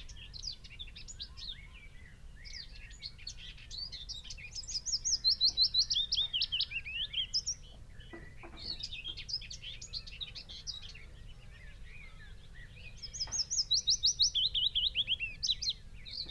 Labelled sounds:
Willow Warbler (Phylloscopus trochilus)
- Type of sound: song